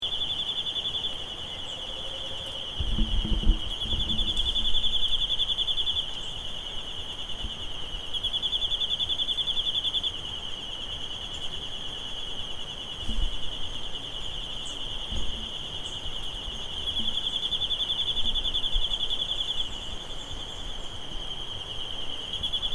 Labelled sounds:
Scaled Antpitta (Grallaria guatimalensis)
- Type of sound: song
- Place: Heliconia, Antioquia, Colombia
- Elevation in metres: 1900
- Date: 2017-06-28 09:30
- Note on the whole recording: Highly probable same antpitta that in the recordings of the same day, because I did the recording in the same point but one hour later. Same habitat conditions. Recording distance was 30_40 meters?